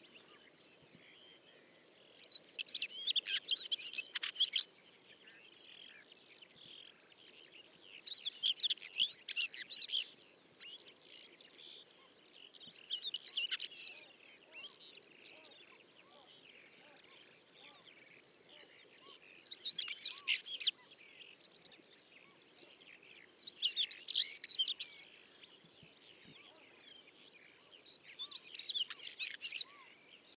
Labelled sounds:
Siberian Stonechat (Saxicola maurus)
- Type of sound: song